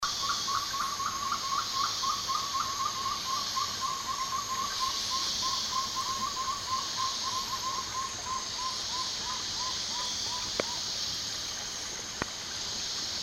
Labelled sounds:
Tody Motmot (Hylomanes momotula)
- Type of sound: song
- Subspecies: momotula
- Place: Río Santiago Nature Resort, Masica, Atlántida, Honduras
- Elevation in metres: 160
- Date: 2015-06-28 08:30